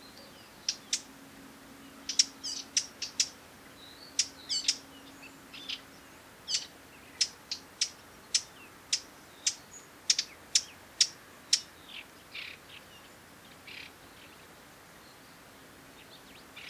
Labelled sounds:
Eurasian Blackcap (Sylvia atricapilla)
- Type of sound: call